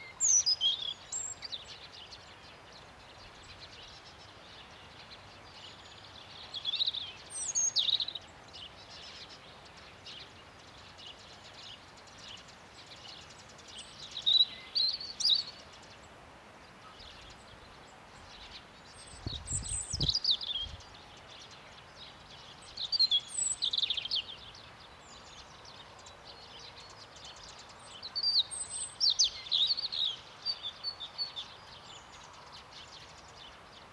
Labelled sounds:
European Robin (Erithacus rubecula)
- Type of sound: song